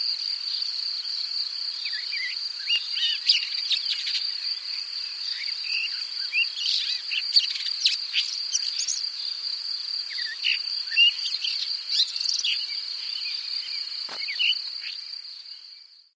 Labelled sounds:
Red-backed Shrike (Lanius collurio)
- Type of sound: song